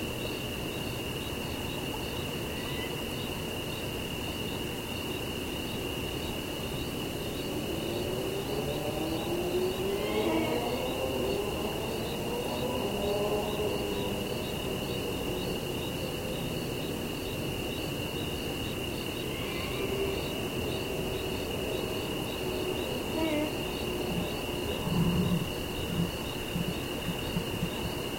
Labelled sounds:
Great Horned Owl (Bubo virginianus)
- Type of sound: call